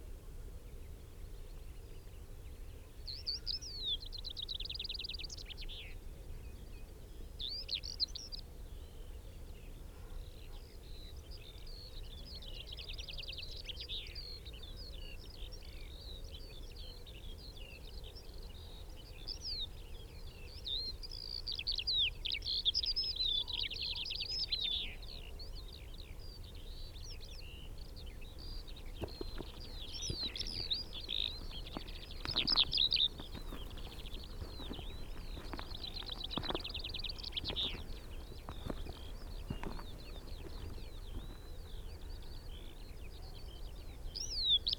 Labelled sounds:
Eurasian Skylark (Alauda arvensis)
- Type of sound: song